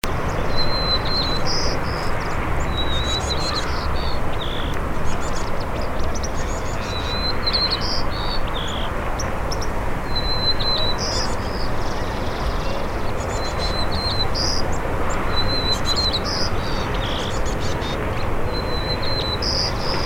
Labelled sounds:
White-crowned Sparrow (Zonotrichia leucophrys)
- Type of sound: song
- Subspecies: gambelii
- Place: North Saskatchewan River east bank, Saskatoon, SK, Canada
- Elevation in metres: 500
- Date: 2013-05-08 13:24
- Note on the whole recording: Migrants. Recorded on a Marantz PMD661 recorder using a Sennheiser ME66 microphone